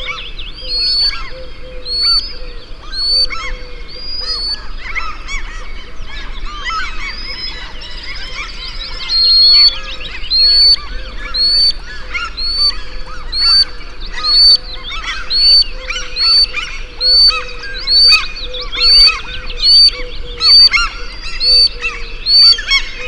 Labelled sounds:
Common Sandpiper (Actitis hypoleucos)